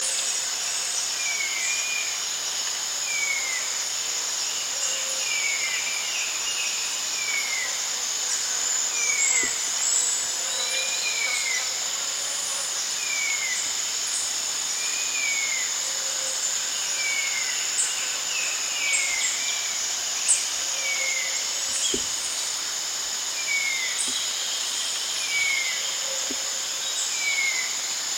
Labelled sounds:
Slaty-capped Shrike-Vireo (Vireolanius leucotis)
- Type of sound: song
- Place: 'piste Armontabo', piste de Saut Maripa, Saint-Georges, French Guiana
- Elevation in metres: 90
- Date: 2019-01-27 15:00